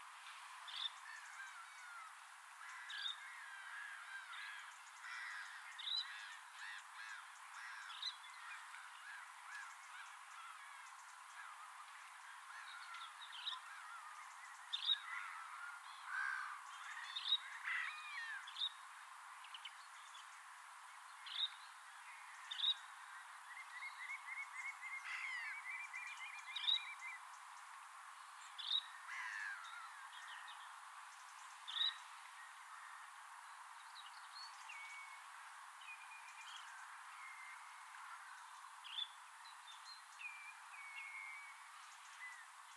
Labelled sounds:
Curlew Sandpiper (Calidris ferruginea)
- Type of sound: call
- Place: Great Britain, Devon, England, United Kingdom
- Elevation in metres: 0
- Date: 2020-09-17 18:30